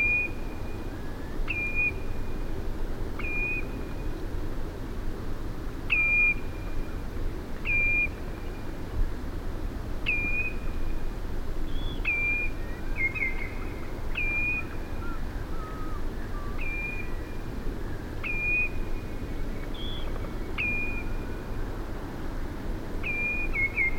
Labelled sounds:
Common Greenshank (Tringa nebularia)
- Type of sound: call